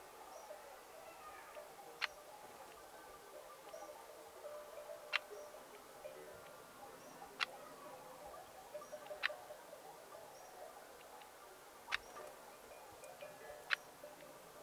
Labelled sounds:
Bluethroat (Luscinia svecica)